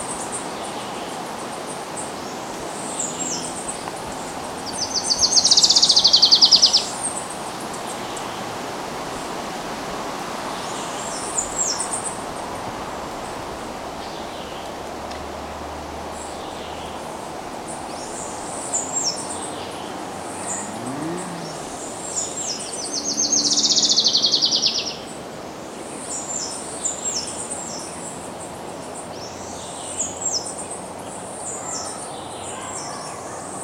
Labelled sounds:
Adelaide's Warbler (Setophaga adelaidae)
- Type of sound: song